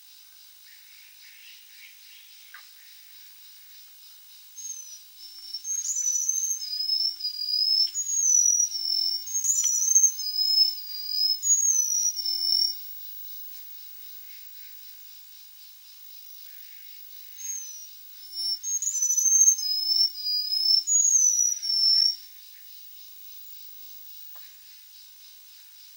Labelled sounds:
Rufous-browed Flycatcher (Anthipes solitaris)
- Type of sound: song